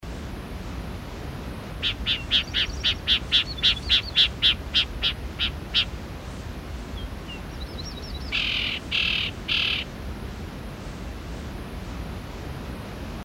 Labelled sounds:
Grass Wren (Cistothorus platensis)
- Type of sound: duet
- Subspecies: aequatorialis
- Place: Zamora-Chinchipe: Quebrada Calderón, upper Río Isimanchi, Cordillera Las Lagunillas, Ecuador
- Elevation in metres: 3200
- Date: 2003-02-12 08:20